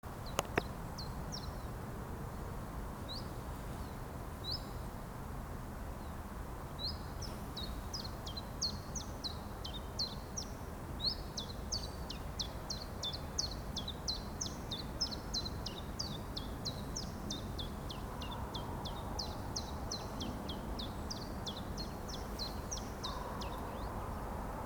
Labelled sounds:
Common Chiffchaff (Phylloscopus collybita)
- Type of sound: call, song
- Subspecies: abietinus
- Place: Zvenigovsky District, Mari El Republic, Russian Federation
- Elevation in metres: 80
- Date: 2013-09-21 07:00